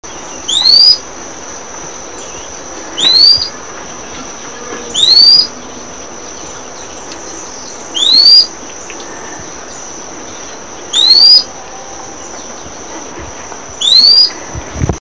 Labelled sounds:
Blue-rumped Manakin (Lepidothrix isidorei)
- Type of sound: alarm call, alarm call (female)
- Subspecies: isidorei
- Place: Montana Negra: Camp I, s. Cordillera del Condor, Cajamarca, Peru
- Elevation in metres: 1800
- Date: 2002-06-08